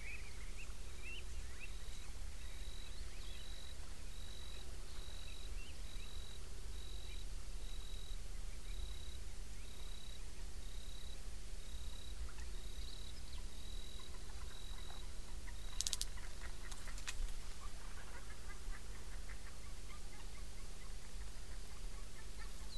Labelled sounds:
Common Moorhen (Gallinula chloropus)
- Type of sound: call